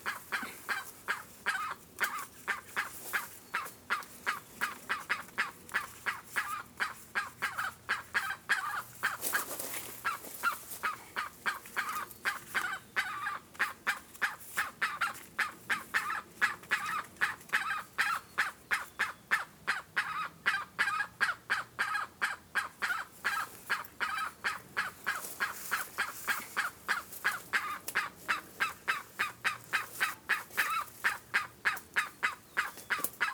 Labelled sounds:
Andean Guan (Penelope montagnii)